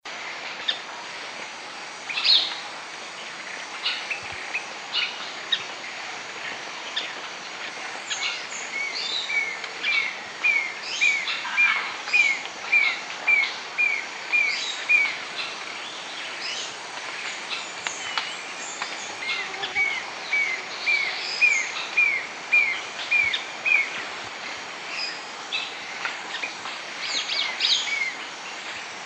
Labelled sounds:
Ihering's Antwren (Myrmotherula iheringi)
- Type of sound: call, song
- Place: Rio Chandless, Parque Estadual Chandless, Manoel Urbano, Acre, Brazil
- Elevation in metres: 190
- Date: 2008-02-25 13:25
- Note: DCB 611-15